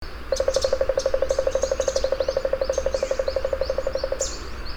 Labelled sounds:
White-bellied Woodpecker (Dryocopus javensis)
- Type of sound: drumming
- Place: Tambdi Surla, Bhagwan Mahaveer Wildlife Sanctuary, Goa, India
- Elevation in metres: 190
- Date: 2010-12-06 08:00